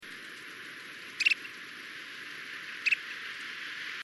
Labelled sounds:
Chestnut-banded Plover (Charadrius pallidus)
- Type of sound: call
- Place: De Mond, South Africa
- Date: 2007-01-03